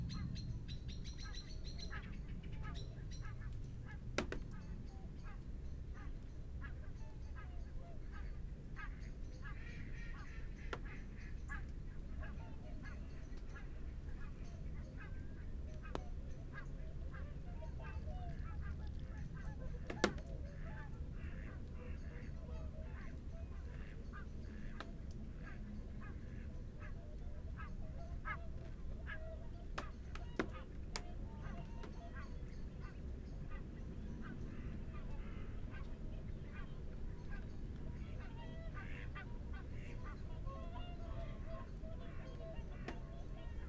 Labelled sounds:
Barnacle Goose (Branta leucopsis)
- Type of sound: call, flight call
- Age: adult
- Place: Caerlaverock WWT, Dumfriesshire, Scotland, United Kingdom
- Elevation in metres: 10
- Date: 2022-02-02 07:21
- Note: Barnacle goose call ... dpa 4060 mics in parabolic to MixPre3 ... not edited ... background noise ... Campbell hide